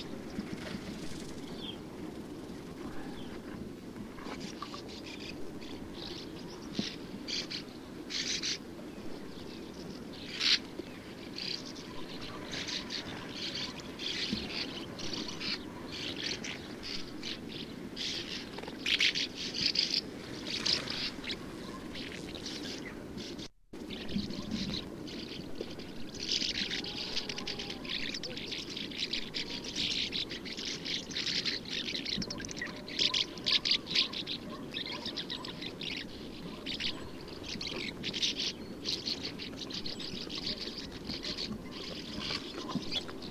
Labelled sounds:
Pale Martin (Riparia diluta)